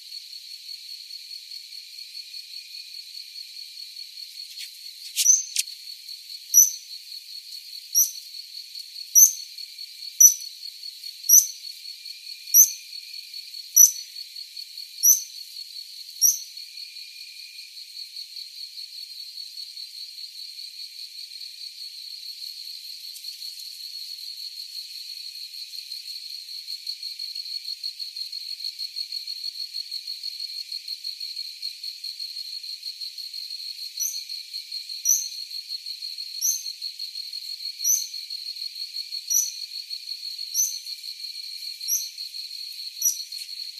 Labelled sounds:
Blue-throated Mountaingem (Lampornis clemenciae)
- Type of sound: song